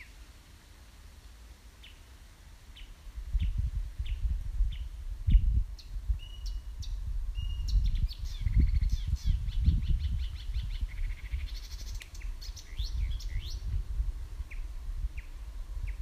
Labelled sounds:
Marsh Warbler (Acrocephalus palustris)
- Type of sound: song